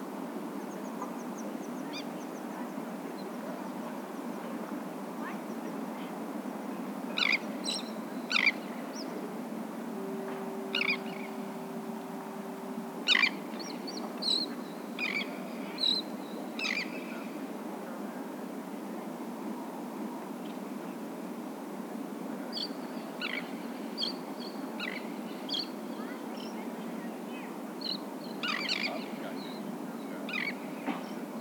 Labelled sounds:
Elegant Tern (Thalasseus elegans)
- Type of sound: call